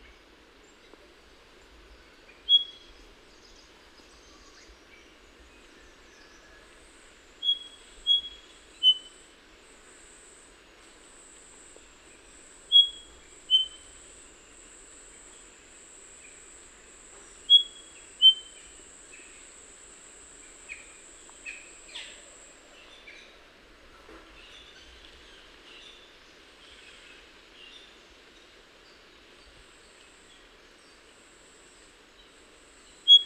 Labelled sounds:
Grey Whistler (Pachycephala simplex)
- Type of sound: song